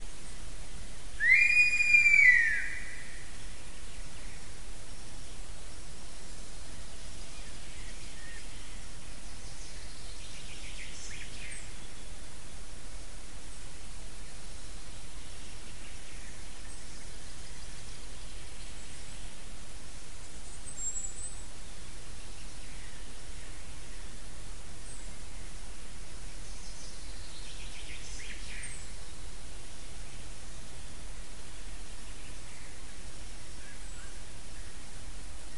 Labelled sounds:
Greater Spotted Eagle (Clanga clanga)
- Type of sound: alarm call
- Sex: female
- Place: Harju county, Estonia
- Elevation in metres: 80
- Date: 2018-04-30 12:31